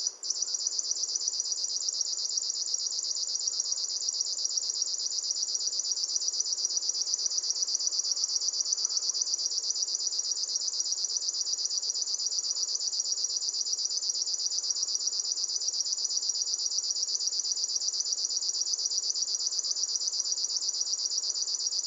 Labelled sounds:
River Warbler (Locustella fluviatilis)
- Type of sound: song